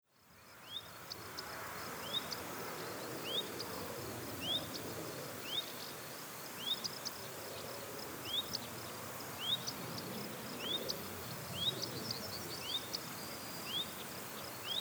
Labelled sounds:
Common Redstart (Phoenicurus phoenicurus)
- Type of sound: alarm call
- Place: Naturpark Stromberg-Heuchelberg, Baden-Württemberg, Germany
- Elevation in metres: 280
- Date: 2015-07-13
- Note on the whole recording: Redstart calling at two Eurasian Jays. All birds on same tree. Background Red Crossbill type D flight calls. Orchard close to forest. Late morning